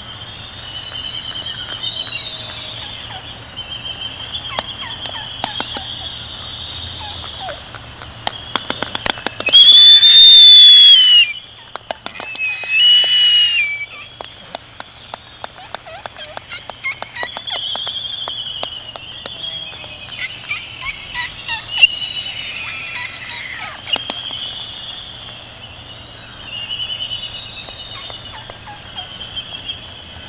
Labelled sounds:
Laysan Albatross (Phoebastria immutabilis)